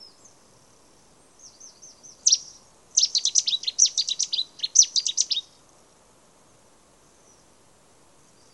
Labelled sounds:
Cetti's Warbler (Cettia cetti)
- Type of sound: song
- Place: Cahore Marsh, Ireland
- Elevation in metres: 0
- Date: 2022-04-25 19:00